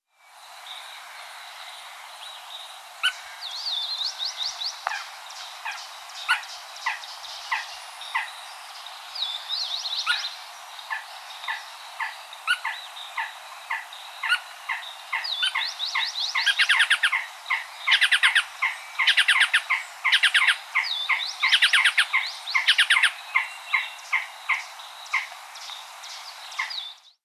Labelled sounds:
Rufous-vented Tapaculo (Scytalopus femoralis)
- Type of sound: call, song
- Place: Abra Patricia road, San Martín, Peru
- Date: 2007-12-29 06:45
- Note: ID certainty 100%. (Archiv. tape 523 side A track 70 seq. A)